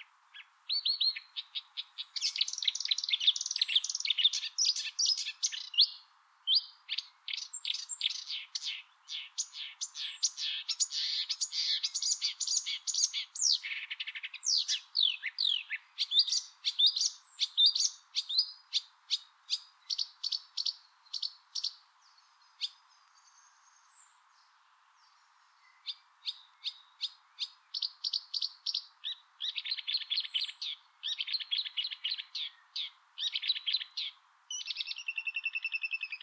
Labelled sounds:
Marsh Warbler (Acrocephalus palustris)
- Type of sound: song